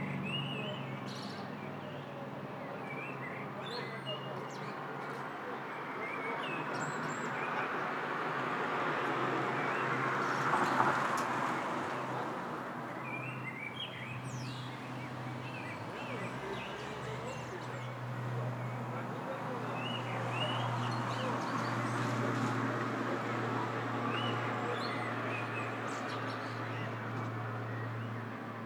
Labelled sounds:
Common Blackbird (Turdus merula)
- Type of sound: song